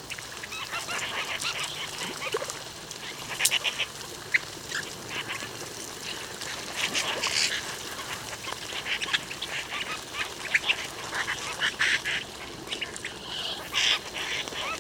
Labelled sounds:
Yellow-headed Blackbird (Xanthocephalus xanthocephalus)
- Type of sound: call